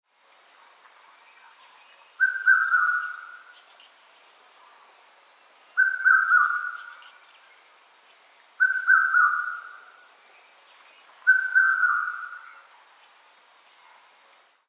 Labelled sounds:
Red-chested Cuckoo (Cuculus solitarius)
- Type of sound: song
- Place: Kirimia, Semuliki National Park, Bundibugyo, Western Region, Uganda
- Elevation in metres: 700
- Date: 2015-03-09 09:11
- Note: Brief song. Presumably same individual as in XC287436. Habitat: primary evergreen forest